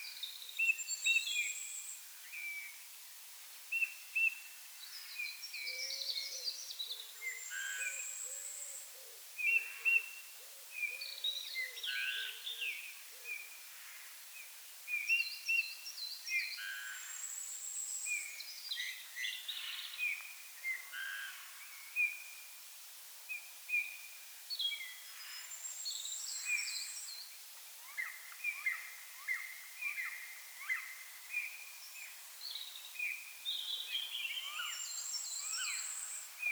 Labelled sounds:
Eurasian Bullfinch (Pyrrhula pyrrhula)